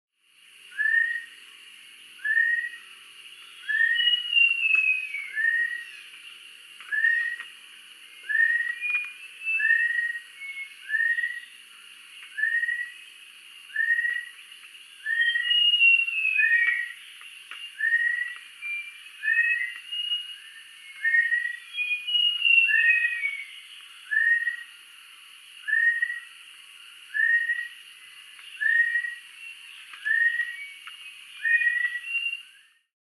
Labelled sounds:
Rufous-collared Kingfisher (Actenoides concretus)
- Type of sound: song
- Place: Swamp loop. Taman Negara, Pahang, Malaysia
- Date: 2014-05-30 07:30